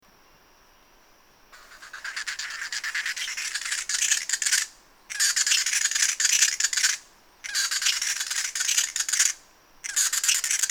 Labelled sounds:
White-headed Wren (Campylorhynchus albobrunneus)
- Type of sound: song
- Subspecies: harterti
- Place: RNA Las Tangaras, Choco, Colombia
- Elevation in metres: 1800
- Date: 2011-06-24 09:00
- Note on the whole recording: natural vocalization; song from two of a group of nine or ten birds, some of which were in the process of constructing a nest